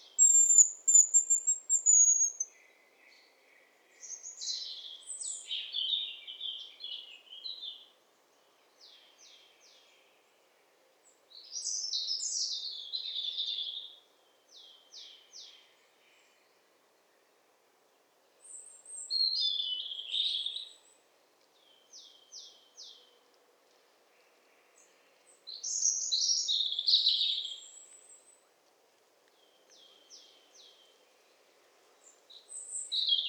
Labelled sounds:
Hazel Grouse (Tetrastes bonasia)
- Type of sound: song